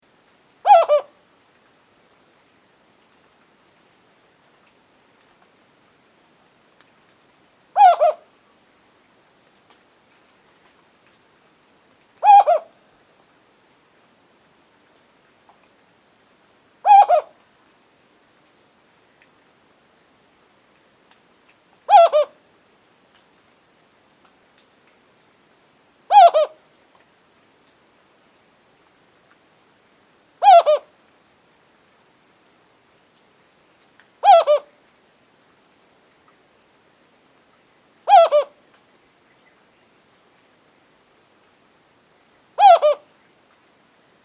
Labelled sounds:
Jocotoco Antpitta (Grallaria ridgelyi)
- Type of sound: song
- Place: Tapichalaca NR, Zamora Chinchipe, Ecuador
- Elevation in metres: 2600
- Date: 2018-03-30